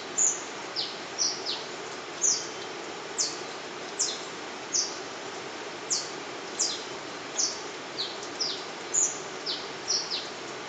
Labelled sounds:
Saffron Finch (Sicalis flaveola)
- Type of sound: song